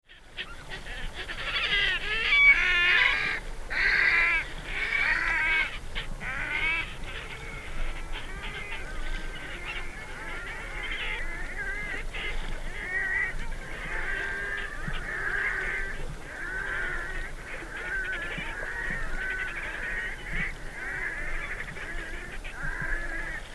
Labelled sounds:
Red-necked Grebe (Podiceps grisegena)
- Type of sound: song
- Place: Borgholm, Kalmar County, Sweden
- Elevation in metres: 300
- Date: 2014-03-29 05:00